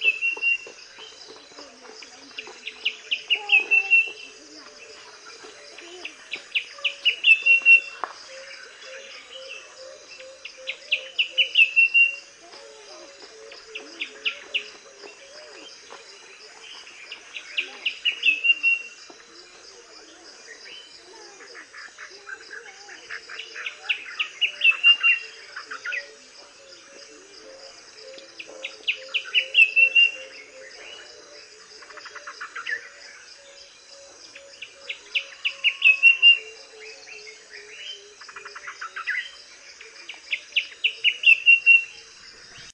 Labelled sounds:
Puvel's Illadopsis (Illadopsis puveli)
- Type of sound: song